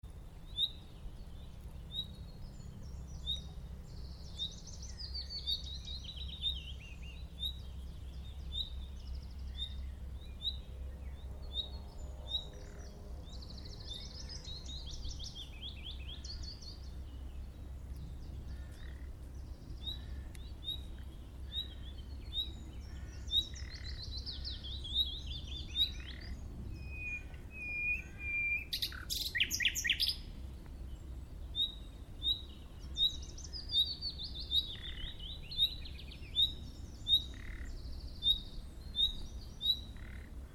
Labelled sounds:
Common Nightingale (Luscinia megarhynchos)
- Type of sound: Short song phrase, alarm call
- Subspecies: megarhynchos
- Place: Etournel marshes, Pougny, Ain, France
- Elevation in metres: 340
- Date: 2008-04-17